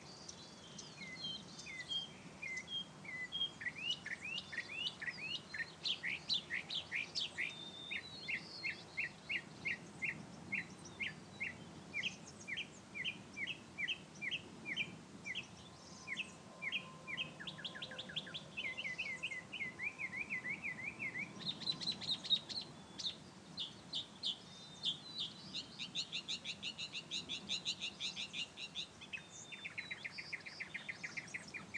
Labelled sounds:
White-crowned Sparrow (Zonotrichia leucophrys)
- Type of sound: song